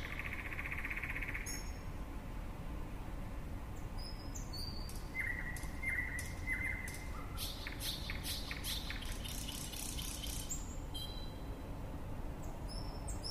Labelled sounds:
Thrush Nightingale (Luscinia luscinia)
- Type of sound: song